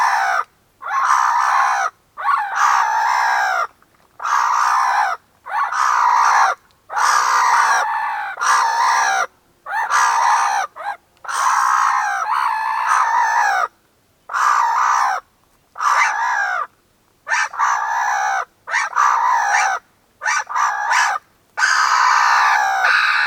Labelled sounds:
Black-headed Gull (Chroicocephalus ridibundus)